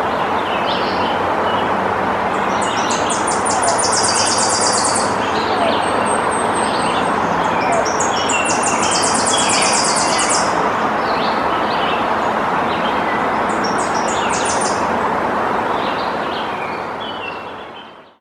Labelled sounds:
Tennessee Warbler (Leiothlypis peregrina)
- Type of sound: song